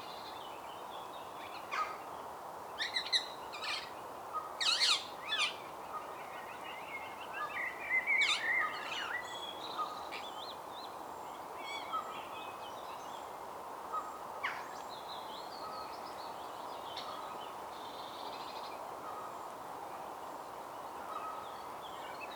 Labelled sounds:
Rose-ringed Parakeet (Psittacula krameri)
- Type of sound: call